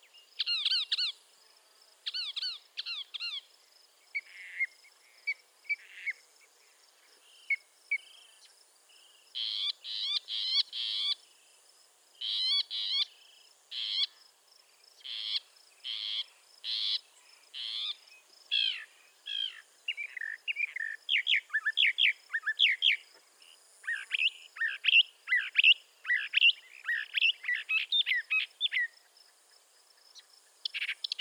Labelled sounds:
Northern Mockingbird (Mimus polyglottos)
- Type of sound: song